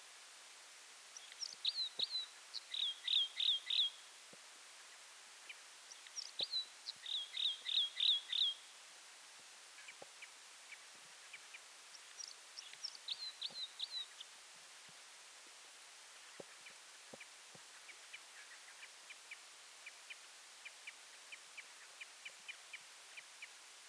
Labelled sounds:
Red Crossbill (Loxia curvirostra)